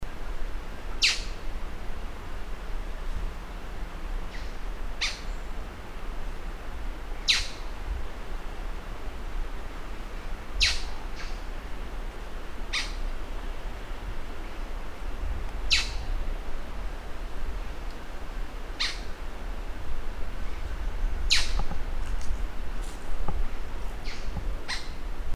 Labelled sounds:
Black-headed Saltator (Saltator atriceps)
- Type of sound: call
- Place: Chan Chich lodge, Belize
- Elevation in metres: 140
- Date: 2019-03-03 15:56